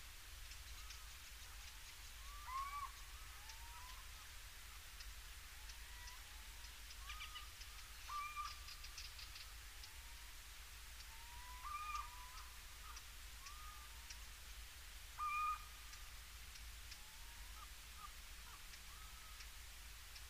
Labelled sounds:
Little Owl (Athene noctua)